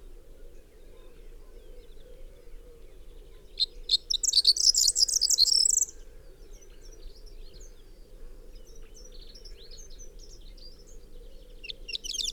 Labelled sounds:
Corn Bunting (Emberiza calandra)
- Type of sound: song